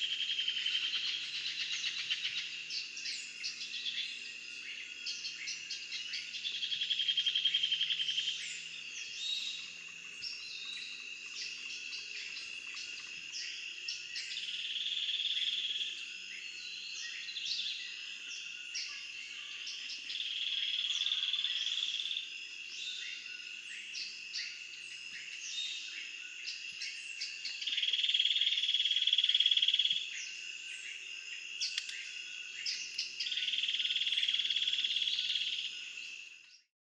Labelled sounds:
Trilling Gnatwren (Ramphocaenus melanurus)
- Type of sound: song